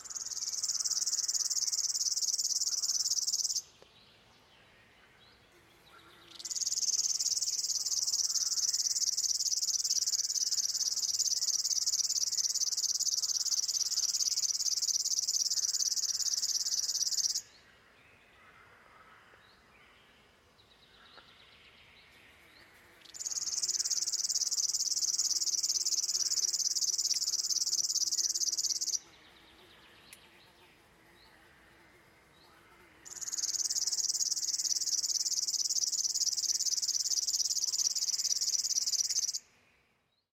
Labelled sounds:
River Warbler (Locustella fluviatilis)
- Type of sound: song